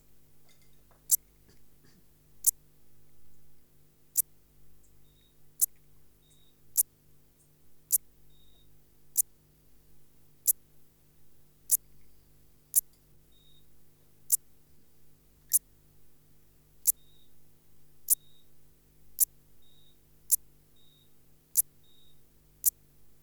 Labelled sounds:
Epirus Marbled Bush-cricket (Eupholidoptera epirotica)
- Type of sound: calling song